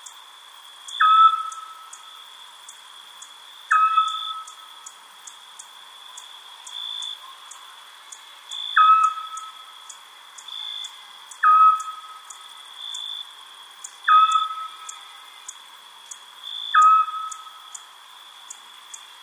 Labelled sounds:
Eurasian Scops Owl (Otus scops)
- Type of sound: song